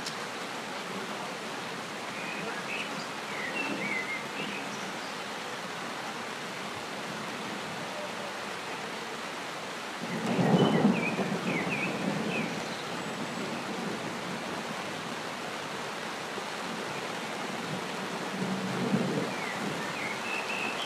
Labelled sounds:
Common Blackbird (Turdus merula)
- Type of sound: song